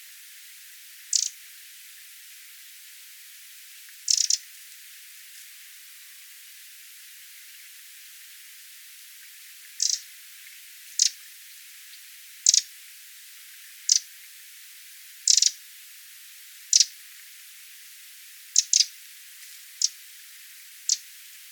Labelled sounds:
Eurasian Wren (Troglodytes troglodytes)
- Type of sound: alarm call, call
- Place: Momas, Pyrénées-Atlantiques, Nouvelle-Aquitaine, France
- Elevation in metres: 150
- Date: 2023-03-01 17:00